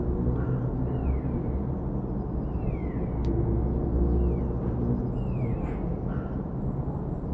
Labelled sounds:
Common Buzzard (Buteo buteo)
- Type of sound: flight call
- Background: Rook (Corvus frugilegus)
- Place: L'vivs'ka city council (near L'viv), Lviv Oblast, Ukraine
- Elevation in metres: 340
- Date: 2024-02-17 09:00